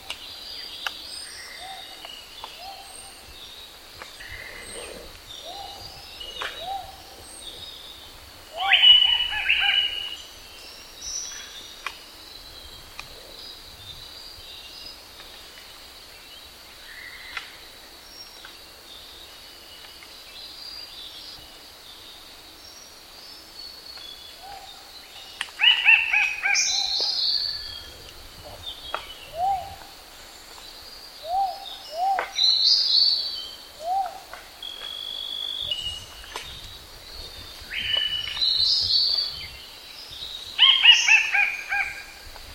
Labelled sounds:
Spot-tailed Sparrowhawk (Accipiter trinotatus)